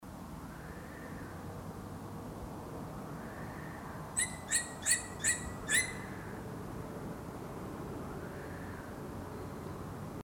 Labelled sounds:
Long-eared Owl (Asio otus)
- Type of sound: alarm call
- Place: Fairyhill, Denmark
- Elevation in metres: 35
- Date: 2010-06-20
- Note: apparently a juvenile